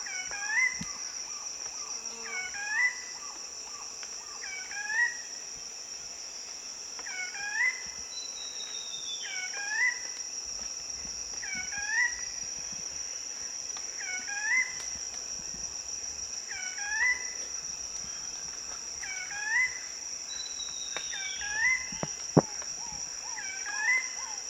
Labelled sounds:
Ruddy Foliage-gleaner (Clibanornis rubiginosus)
- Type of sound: song